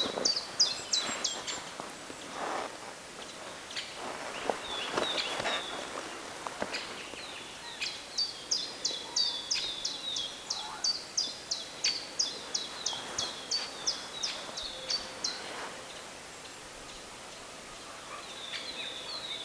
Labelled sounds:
Common Chiffchaff (Phylloscopus collybita)
- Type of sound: song